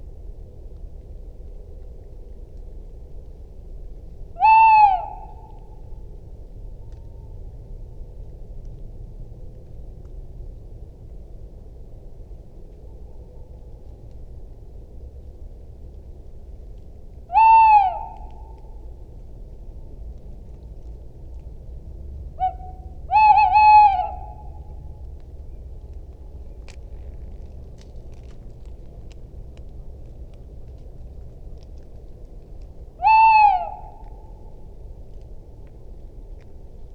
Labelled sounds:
Tawny Owl (Strix aluco)
- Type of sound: song